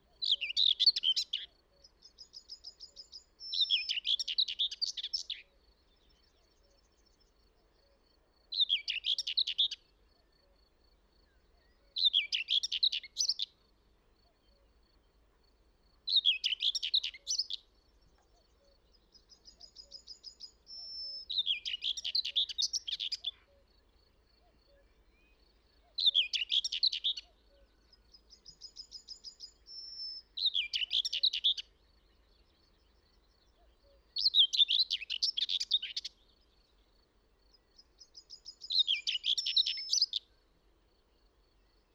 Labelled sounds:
Common Whitethroat (Curruca communis)
- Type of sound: song